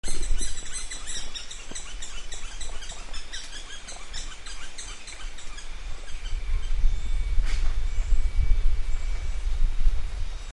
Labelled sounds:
Red-stained Woodpecker (Veniliornis affinis)
- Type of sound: call
- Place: Estancia Bello Horizonte, 20 km N Puerto Maldonado, Madre de Dios, Peru
- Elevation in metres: 220
- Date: 2011-08-24 09:57
- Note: Chattery notes from a pair of birds only 7m away. Habitat is a forested bluff overlooking a marshy palm forest